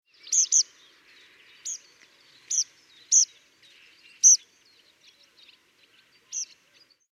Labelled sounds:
Tree Pipit (Anthus trivialis)
- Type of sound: flight call
- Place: Breskens, Zeeland, Netherlands
- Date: 2009-05-09 07:35